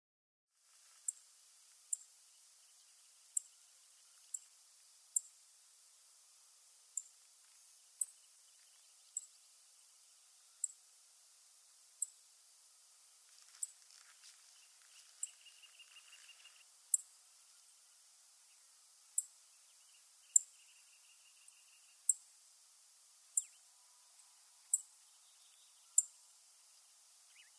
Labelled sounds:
Black-chinned Sparrow (Spizella atrogularis)
- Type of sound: call
- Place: Sheephead Mt Rd by I-8 rest area, N of Buckman Springs Rd, Cleveland National Forest, San Diego Co, California, United States
- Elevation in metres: 1400
- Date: 2013-04-12 08:27
- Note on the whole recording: in chaparral